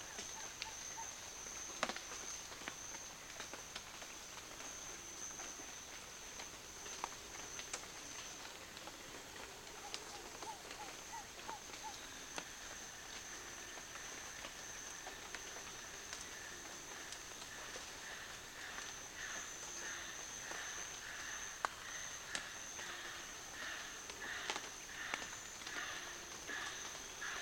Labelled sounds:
Salvin's Curassow (Mitu salvini)
- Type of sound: call